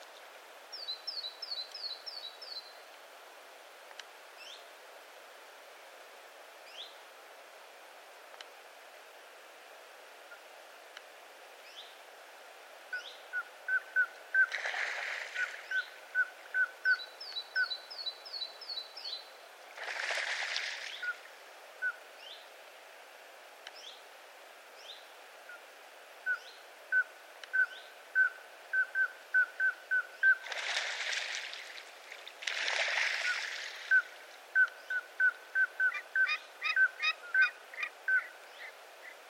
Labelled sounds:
Common Scoter (Melanitta nigra)
- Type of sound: call